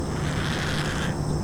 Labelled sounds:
Little Blue Heron (Egretta caerulea)
- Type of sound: call
- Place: Murrells Inlet, Georgetown County, South Carolina, United States
- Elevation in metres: 0
- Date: 2023-08-01 07:00